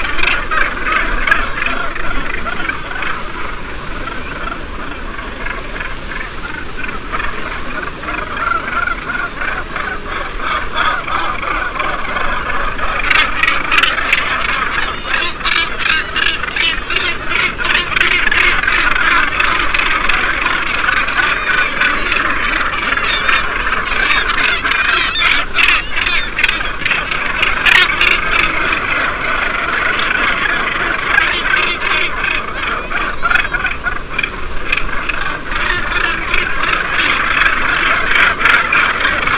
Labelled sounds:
Northern Gannet (Morus bassanus)